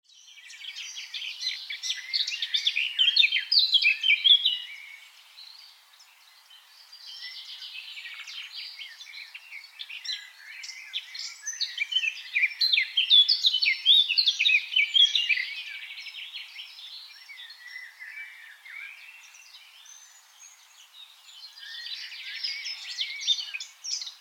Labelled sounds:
Eurasian Blackcap (Sylvia atricapilla)
- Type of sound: song
- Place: Klein Meijendel, Meijendel, Wassenaar, ZH, Netherlands
- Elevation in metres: 4
- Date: 2014-05-23 05:40